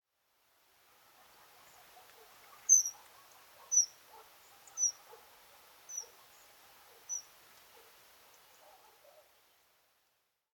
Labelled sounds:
Dunnock (Prunella modularis)
- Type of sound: call
- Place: Córdoba (near Santa María de Trassierra), Córdoba, Andalucía, Spain
- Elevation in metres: 400
- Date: 2022-12-20